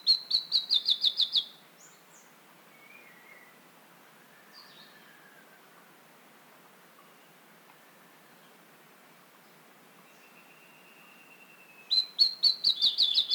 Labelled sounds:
Dull-mantled Antbird (Sipia laemosticta)
- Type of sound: Loudsong and calls